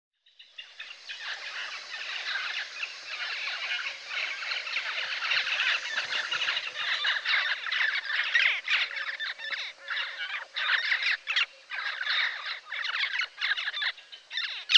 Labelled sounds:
Splendid Starling (Lamprotornis splendidus)
- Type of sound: song
- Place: Kalwelwa area, Mwinilunga, North-Western province, Zambia
- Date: 2019-09-19 18:15
- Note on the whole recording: Song of group in flight